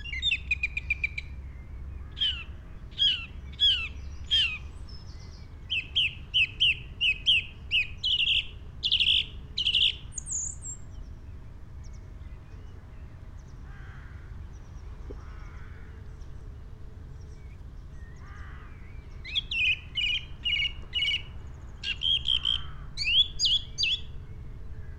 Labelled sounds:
Song Thrush (Turdus philomelos)
- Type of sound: song